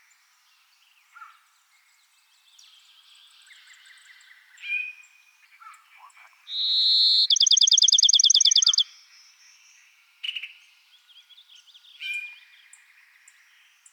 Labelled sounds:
Bachman's Sparrow (Peucaea aestivalis)
- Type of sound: song